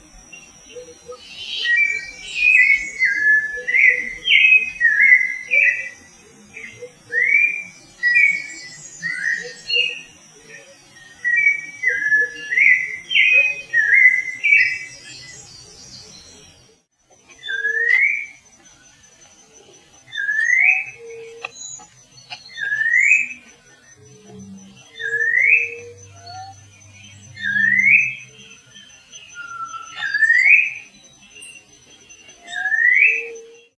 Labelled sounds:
Clay-colored Thrush (Turdus grayi)
- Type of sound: song